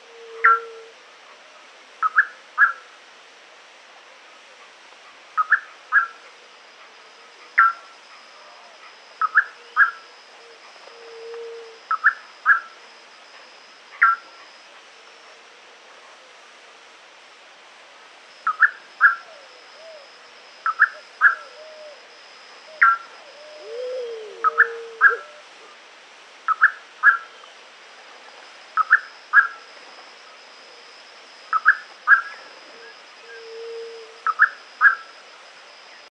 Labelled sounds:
Band-tailed Nighthawk (Nyctiprogne leucopyga)
- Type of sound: song